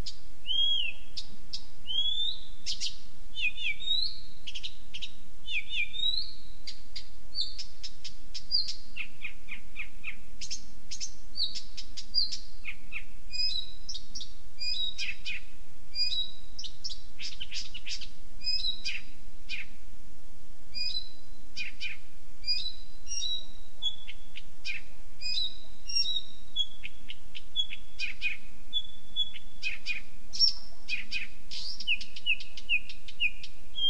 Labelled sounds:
Blyth's Reed Warbler (Acrocephalus dumetorum)
- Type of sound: song